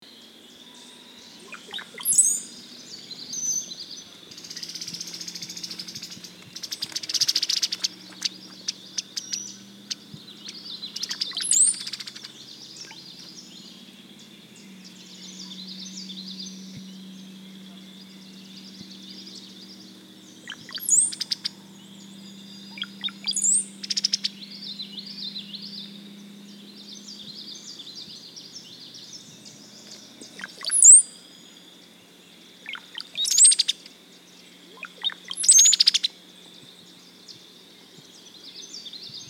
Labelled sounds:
Brown-headed Cowbird (Molothrus ater)
- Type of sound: call, song
- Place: Wild River State Park, Chisago County, Minnesota, United States
- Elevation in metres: 260
- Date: 2014-05-11 07:00
- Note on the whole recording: A group of about 5 cowbirds displaying at the top of a tree. Recorded with Sony PCM-M10 and parabolic reflector. Light filtering of lower frequencies